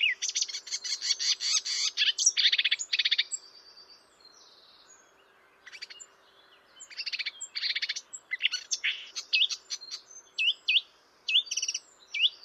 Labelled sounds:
Marsh Warbler (Acrocephalus palustris)
- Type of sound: song